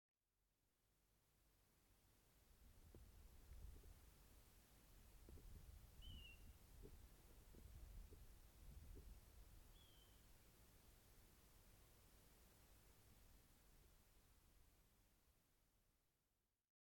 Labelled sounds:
European Golden Plover (Pluvialis apricaria)
- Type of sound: nocturnal flight call
- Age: adult
- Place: Rùm, Highland Council, Scotland, United Kingdom
- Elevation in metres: 10
- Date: 2022-12-09 17:12